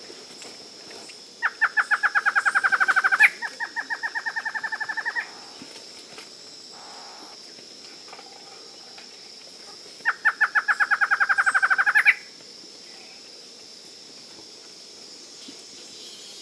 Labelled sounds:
Acre Antshrike (Thamnophilus divisorius)
- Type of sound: song
- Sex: female, male
- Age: adult
- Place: Parque Nacional da Serra do Divisor, State of Acre, Brazil
- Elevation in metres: 340
- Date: 2021-09-22 10:30